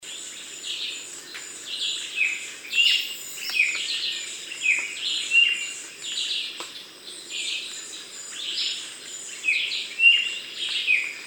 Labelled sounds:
Red-crowned Ant Tanager (Habia rubica)
- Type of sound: song
- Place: Ubatuba, SP. Folha Seca, Brazil
- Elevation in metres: 10
- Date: 2006-11-18 05:14